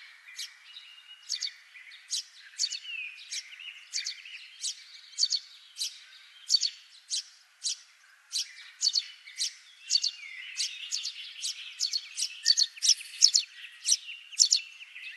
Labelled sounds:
Eurasian Tree Sparrow (Passer montanus)